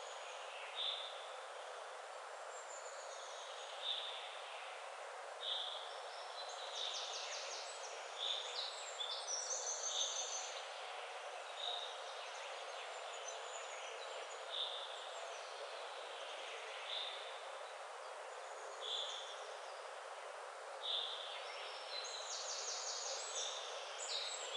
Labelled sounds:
Common Chaffinch (Fringilla coelebs)